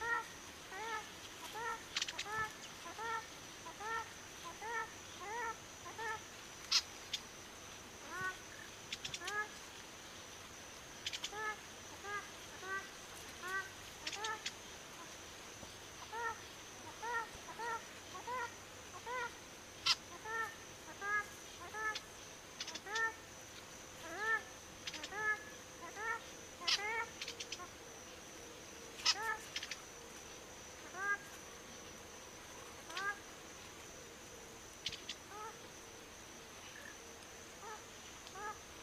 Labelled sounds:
Western Swamphen (Porphyrio porphyrio)
- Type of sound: call